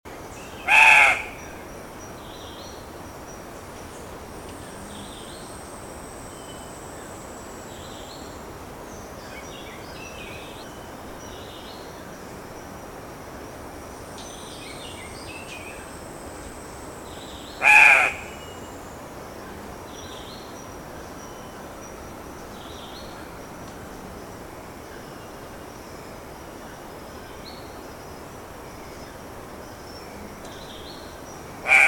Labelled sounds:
Andean Cock-of-the-rock (Rupicola peruvianus)
- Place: Territorio Kofán, Cuenca alta de los ríos Rumiyaco y Ranchería-Maloca Taita Querubín, Colombia
- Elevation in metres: 800
- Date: 1998-01-09